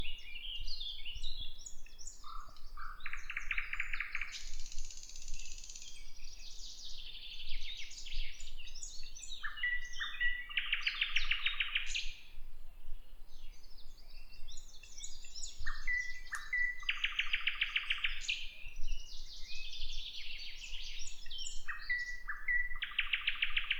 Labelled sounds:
Thrush Nightingale (Luscinia luscinia)
- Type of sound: song
- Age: adult
- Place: Dubrava, Brescki rajon, Brest Region, Belarus
- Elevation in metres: 160
- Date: 2021-05-13 06:46